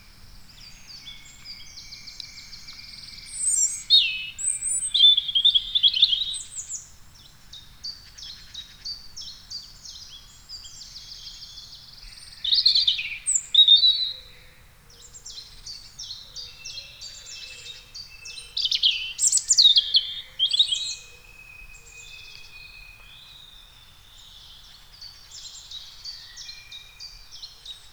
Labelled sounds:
European Robin (Erithacus rubecula)
- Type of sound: song